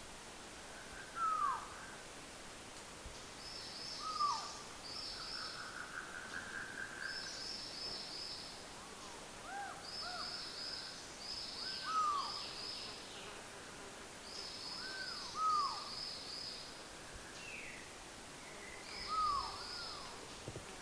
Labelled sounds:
Bar-tailed Trogon (Apaloderma vittatum)
- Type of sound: call